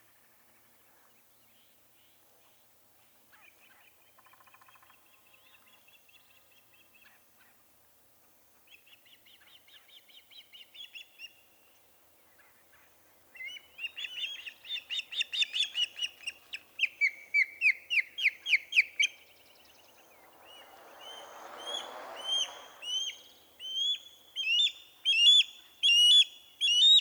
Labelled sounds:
Western Osprey (Pandion haliaetus)